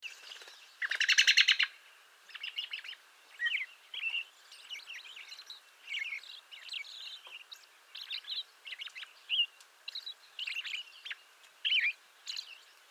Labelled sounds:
American Robin (Turdus migratorius)
- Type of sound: call, subsong
- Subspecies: propinquus
- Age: adult
- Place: Portal, Arizona, United States
- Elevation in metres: 1400
- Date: 2022-12-16 10:33
- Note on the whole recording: primarily one individual from a winter flock of 20+, singing subsong (my impression) or some type of winter song from an interior perch in a leafless elm tree, singing very softly, calling a little more loudly, a few other birds audible, but quieter than a prior, long recording of parts of the flock